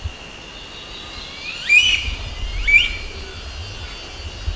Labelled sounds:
Uniform Woodcreeper (Hylexetastes uniformis)
- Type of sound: call
- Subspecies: uniformis
- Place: Noel Kempff Mercado National Park, El Ecanto, Bolivia
- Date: 2002-11-01 05:25
- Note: Perch height 30 m. Distance to mike: 25 m. two high-pitched call notes. Habitat: Evergreen lowland forest, Terra firme forest. Ref: NKM03A365